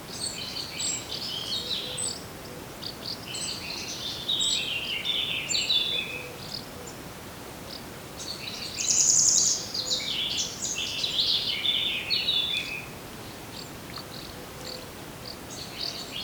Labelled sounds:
Grey Wagtail (Motacilla cinerea)
- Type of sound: call